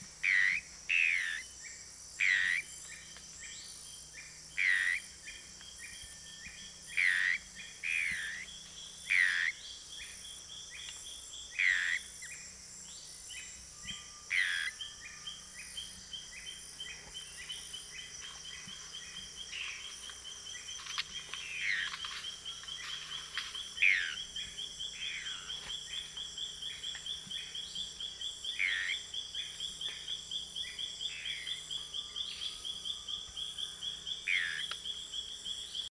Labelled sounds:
Dusky-throated Antshrike (Thamnomanes ardesiacus)